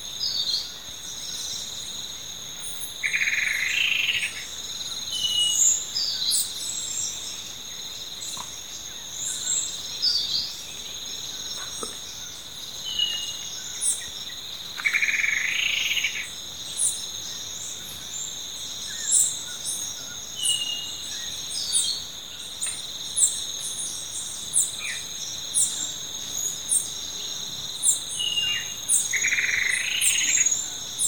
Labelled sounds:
Rusty-winged Antwren (Herpsilochmus frater)
- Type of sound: song